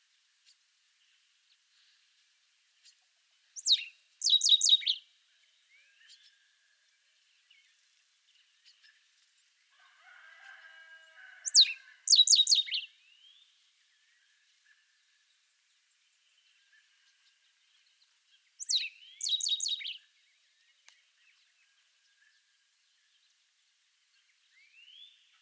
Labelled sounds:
Rusty Sparrow (Aimophila rufescens)
- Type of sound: song